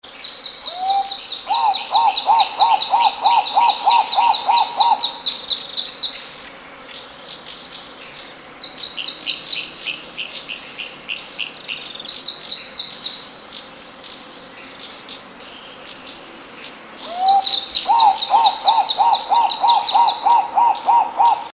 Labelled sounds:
Bannerman's Turaco (Tauraco bannermani)
- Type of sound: song
- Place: Kilum Ijim Protected Area, Lake Oku, Cameroon
- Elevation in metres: 2300
- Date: 2012-04-04